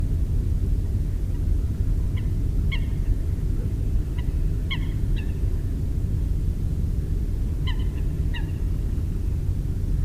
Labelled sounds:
Eurasian Coot (Fulica atra)
- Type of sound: call
- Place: 's-Gravenzande, Westland, Zuid-Holland, Netherlands
- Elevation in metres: 0
- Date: 2021-06-14 03:03